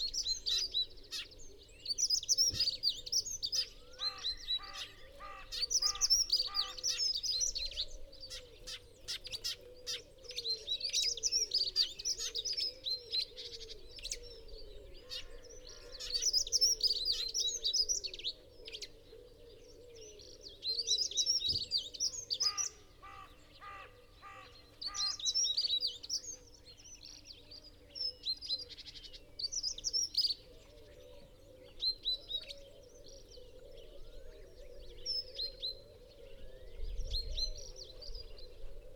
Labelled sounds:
Great Tit (Parus major)
- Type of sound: call